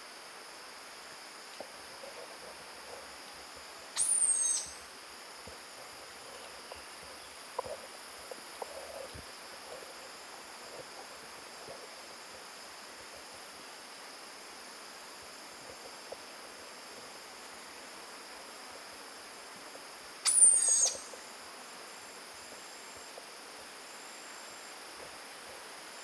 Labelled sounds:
Scale-feathered Malkoha (Dasylophus cumingi)
- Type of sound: call